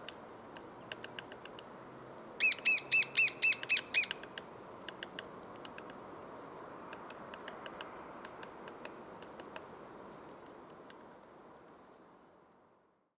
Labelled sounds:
Lesser Spotted Woodpecker (Dryobates minor)
- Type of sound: song